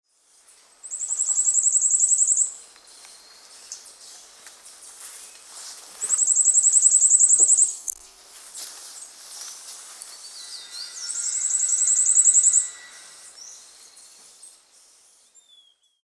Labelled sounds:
Fawn-breasted Tanager (Pipraeidea melanonota)
- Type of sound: canto
- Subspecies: melanonota
- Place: Campos do Jordão - General area, Brazil
- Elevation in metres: 1700
- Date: 2019-11-07 08:30